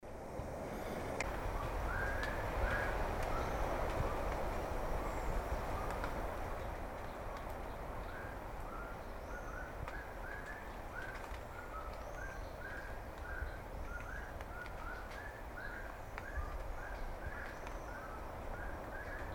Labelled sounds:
Slaty-breasted Wood Rail (Aramides saracura)
- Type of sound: song
- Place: Praia do Felix, Ubatuba, Sao Paulo, Brazil
- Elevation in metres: 2
- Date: 2004-02-15 07:37